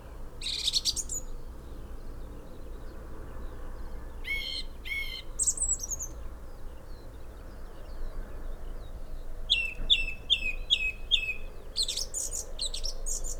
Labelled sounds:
Song Thrush (Turdus philomelos)
- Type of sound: song